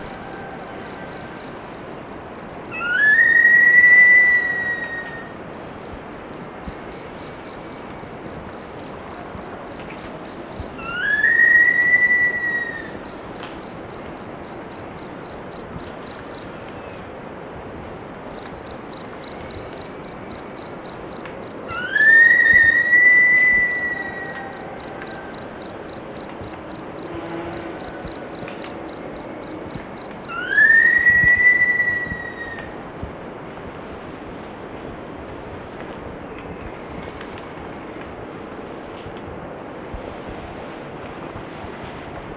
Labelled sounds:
Green-backed Kingfisher (Actenoides monachus)
- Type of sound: call
- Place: Dumoga Bone National Park, Sulawesi, Indonesia
- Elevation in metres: 1300
- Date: 1997-07-24 06:30
- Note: Filtered out some high-frequency noise